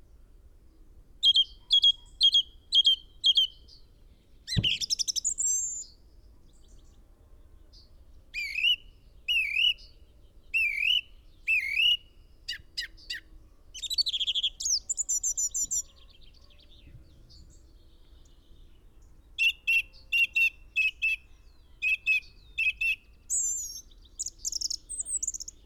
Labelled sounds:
Song Thrush (Turdus philomelos)
- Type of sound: song